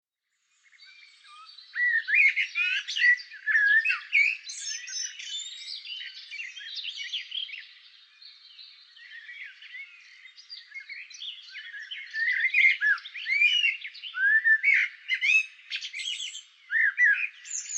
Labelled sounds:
Common Blackbird (Turdus merula)
- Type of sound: song
- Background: Winterkoning)
- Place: Waharday, Luxembourg, Belgium
- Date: 2007-05-13 10:10